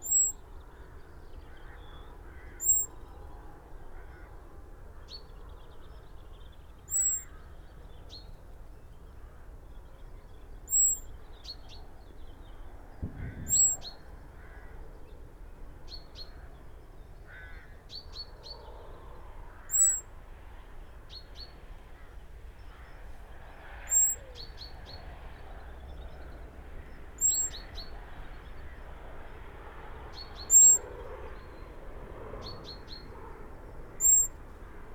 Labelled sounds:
Common Blackbird (Turdus merula)
- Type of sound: call